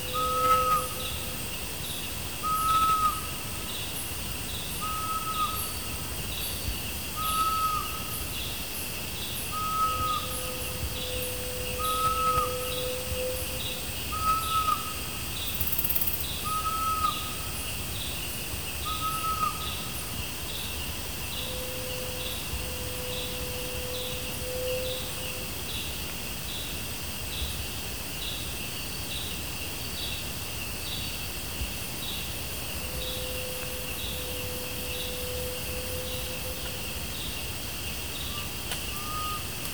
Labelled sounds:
Red-chested Owlet (Glaucidium tephronotum)
- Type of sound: song